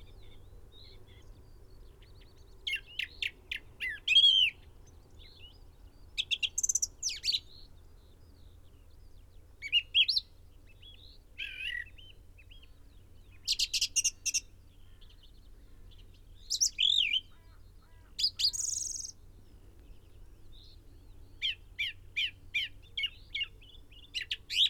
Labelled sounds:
Song Thrush (Turdus philomelos)
- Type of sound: song